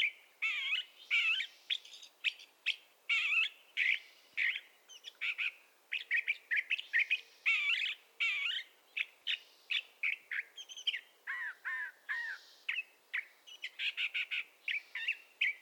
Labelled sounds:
California Thrasher (Toxostoma redivivum)
- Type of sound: song